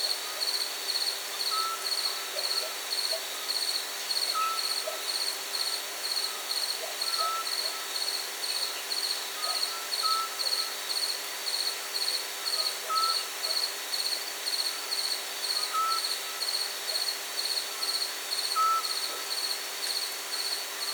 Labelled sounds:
Eurasian Scops Owl (Otus scops)
- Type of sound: song